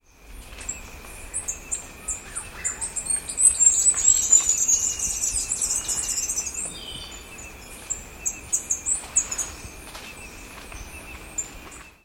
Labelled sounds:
Masked Flowerpiercer (Diglossa cyanea)
- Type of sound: song
- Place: Azulita area Merida, Venezuela
- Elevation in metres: 2500
- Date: 2014-11-01 00:00